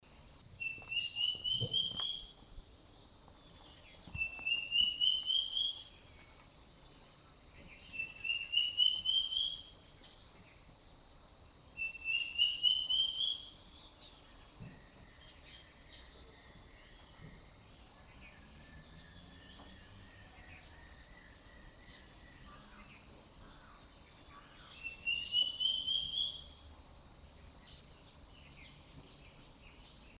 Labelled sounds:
Square-tailed Drongo-Cuckoo (Surniculus lugubris)
- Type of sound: song
- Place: 20th Mile, Pedong, West Bengal, India
- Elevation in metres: 1700
- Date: 2017-06-23 09:35
- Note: I'm not sure which Drongo Cuckoo this is Square or Fork-tailed